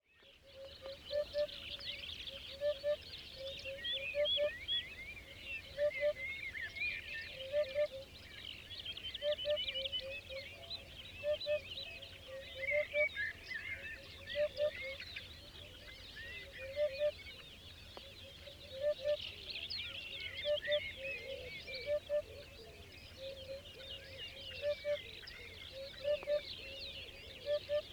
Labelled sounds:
Eurasian Hoopoe (Upupa epops)
- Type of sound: call, song
- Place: Páramos del Duratón (near Burgomillodo), Segovia, Castilla y León, Spain
- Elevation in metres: 1000
- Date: 2022-05-06 08:00